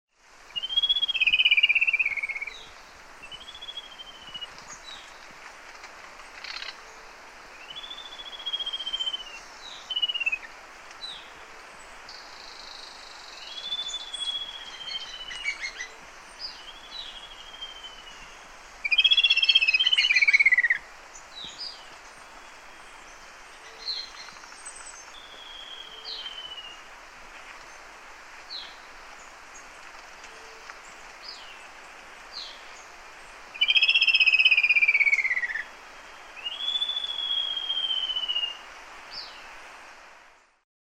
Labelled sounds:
Slaty-crowned Antpitta (Grallaricula nana)
- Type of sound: song
- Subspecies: olivascens
- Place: Colonia Tovar area, Aragua 1800 -, Venezuela
- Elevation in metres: 2200
- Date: 1997-07-19 06:30